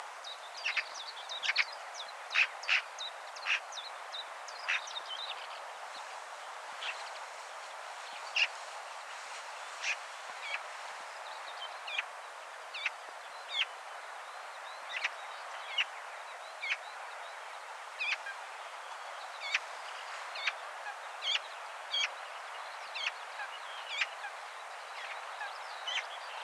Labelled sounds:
Eurasian Magpie (Pica pica)
- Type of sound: call
- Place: Falsterbo, Nabben - the tip only, Sweden
- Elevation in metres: 2
- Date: 2010-05-27 05:33